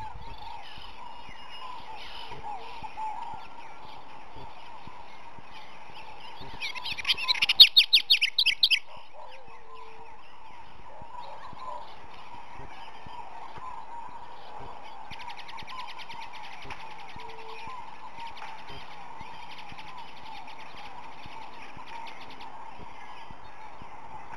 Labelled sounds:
House Wren (Troglodytes aedon)